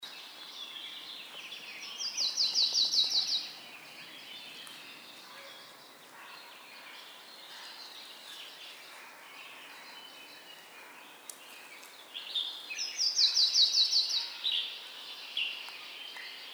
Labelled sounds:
Oahu Amakihi (Chlorodrepanis flava)
- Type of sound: song
- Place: St. Louis Heights above Diamond Head, Oahu, HA, United States
- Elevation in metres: 300
- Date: 2014-04-05 10:00
- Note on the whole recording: Natural songs from an unseen bird in canopy of exotic Norfolk Island Pine forest on ridgetop